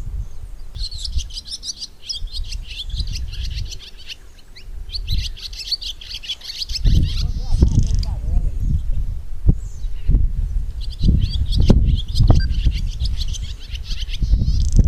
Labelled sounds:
Barn Swallow (Hirundo rustica)